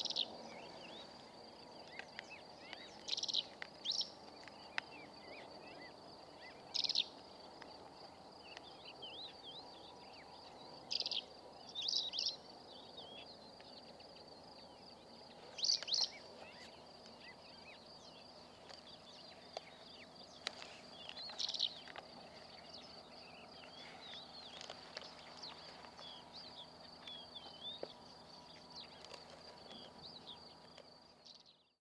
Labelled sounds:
Greater Short-toed Lark (Calandrella brachydactyla)